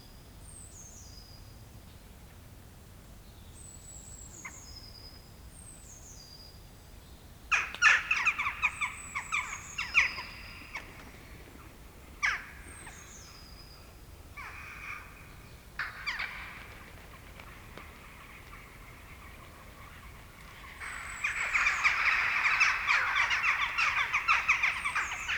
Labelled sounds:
Western Jackdaw (Coloeus monedula)
- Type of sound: call